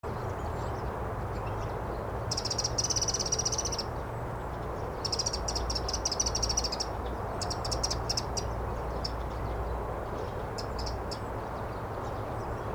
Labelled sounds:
Eurasian Wren (Troglodytes troglodytes)
- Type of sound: alarm call
- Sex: male
- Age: adult
- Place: Cheboksary, Gorod Cheboksary, Chuvashia, Russian Federation
- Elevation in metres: 150
- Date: 2020-04-10 13:00